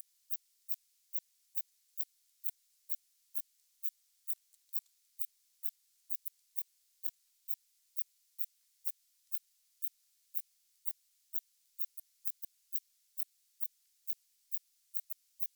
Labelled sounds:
Sickle-bearing Bush-cricket (Phaneroptera falcata)